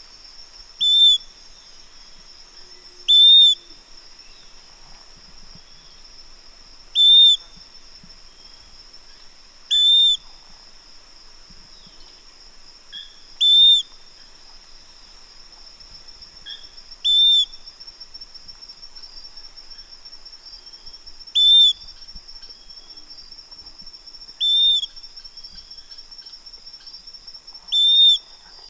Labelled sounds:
Western Wood Pewee (Contopus sordidulus)
- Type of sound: call